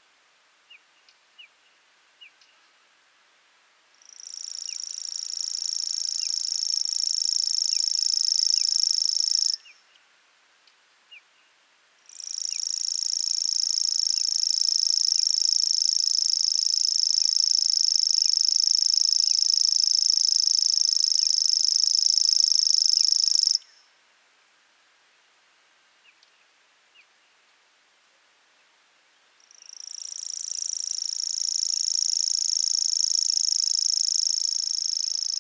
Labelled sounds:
Common Grasshopper Warbler (Locustella naevia)
- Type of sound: song